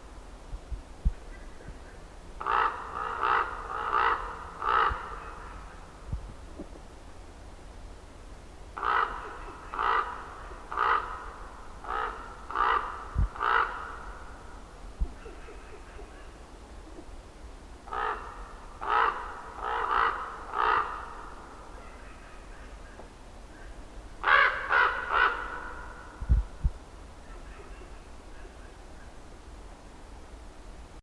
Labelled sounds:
Northern Raven (Corvus corax)
- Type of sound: pair vocalizations